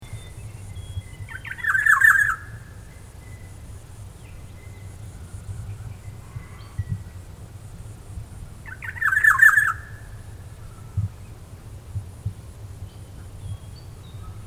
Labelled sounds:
Olive-backed Oriole (Oriolus sagittatus)
- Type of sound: call
- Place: Mulligan's Flat Woodland Sanctuary, Forde, Australian Capital Territory, Australia
- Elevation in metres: 650
- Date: 2019-10-14 11:00
- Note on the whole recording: Habitat: woodland. Single Olive-backed Oriole calling. Fine conditions